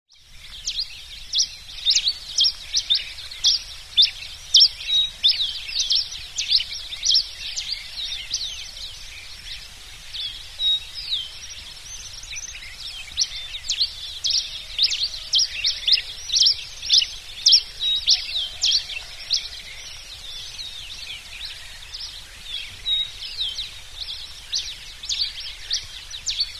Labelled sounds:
Grey Pileated Finch (Coryphospingus pileatus)
- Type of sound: song
- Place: Canudos, Bahia, Brazil
- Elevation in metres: 400
- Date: 2004-01-26 05:00
- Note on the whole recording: Song at dawn. ID certainty 80%, bird not seen